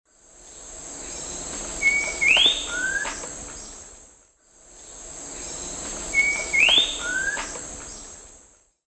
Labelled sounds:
Orange-backed Troupial (Icterus croconotus)
- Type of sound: song
- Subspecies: croconotus
- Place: Loreto: between Iquitos and mouth of Río Napo, Peru
- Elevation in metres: 100